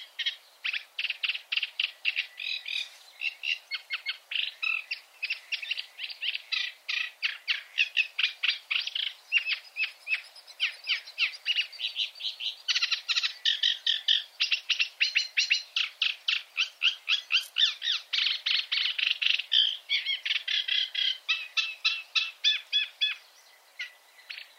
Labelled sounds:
Eurasian Reed Warbler (Acrocephalus scirpaceus)
- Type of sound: song